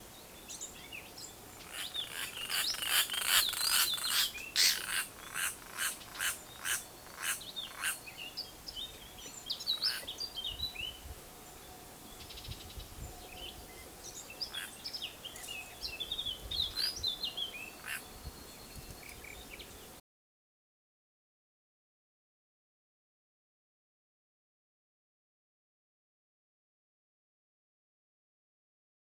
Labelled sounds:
European Roller (Coracias garrulus)
- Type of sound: call
- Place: Arrondissement de Béziers (near Capestang), Hérault, Occitanie, France
- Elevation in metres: 30
- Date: 2021-06-22 17:30